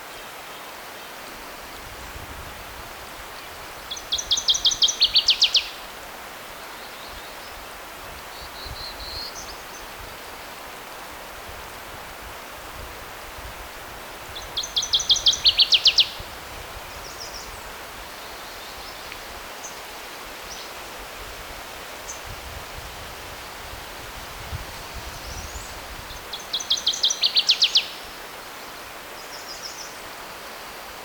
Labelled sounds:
Northern Waterthrush (Parkesia noveboracensis)